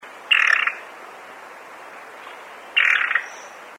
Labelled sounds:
Ochre-faced Tody-Flycatcher (Poecilotriccus plumbeiceps)
- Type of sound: call
- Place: Tariquia, El Cajón, Tarija, Bolivia
- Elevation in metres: 725
- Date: 2004-11-08 8:22